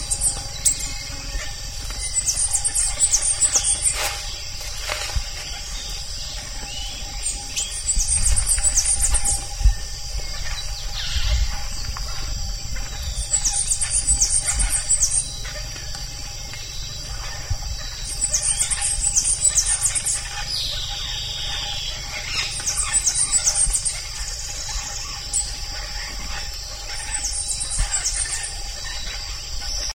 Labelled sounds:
Bananaquit (Coereba flaveola)
- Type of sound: song